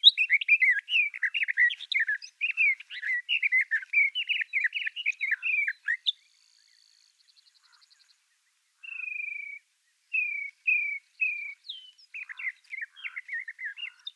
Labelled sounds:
Sage Thrasher (Oreoscoptes montanus)
- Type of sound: song